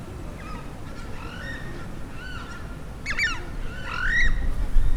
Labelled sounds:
Southern Screamer (Chauna torquata)
- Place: Buenos Aires, Comuna 1, Buenos Aires, Argentina
- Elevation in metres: 10
- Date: 2022-12-01 13:00